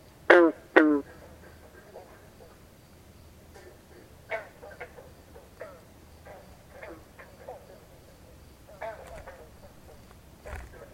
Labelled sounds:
Bronze Frog (Aquarana clamitans)
- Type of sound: advertisement call